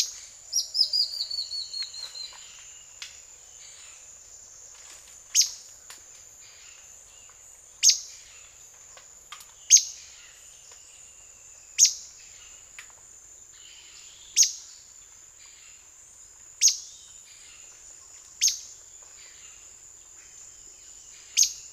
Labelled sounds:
Short-billed Leaftosser (Sclerurus rufigularis)
- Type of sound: call